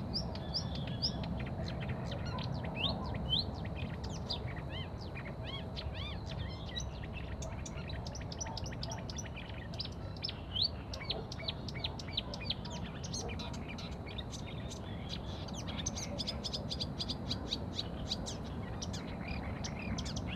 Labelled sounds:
Marsh Warbler (Acrocephalus palustris)
- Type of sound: song